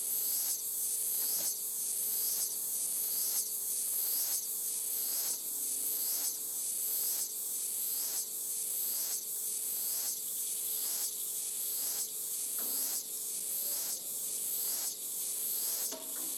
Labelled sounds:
Stripe-winged Grasshopper (Stenobothrus lineatus)
- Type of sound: courtship song